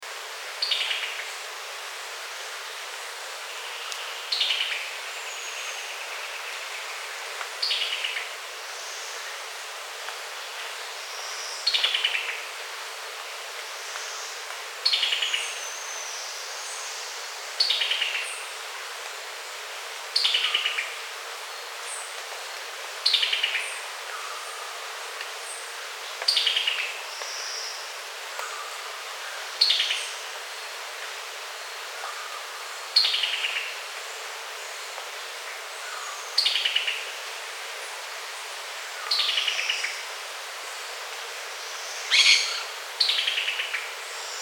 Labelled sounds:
Summer Tanager (Piranga rubra)
- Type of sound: call
- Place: La Escalera, Sierra de Lema, Bolívar, Venezuela
- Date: 2007-01-01 12:15